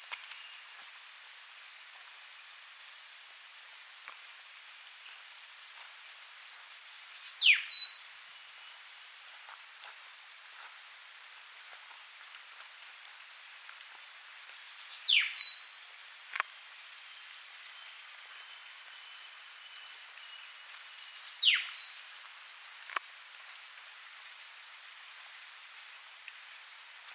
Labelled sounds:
White-bellied Thicket Fantail (Rhipidura leucothorax)
- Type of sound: song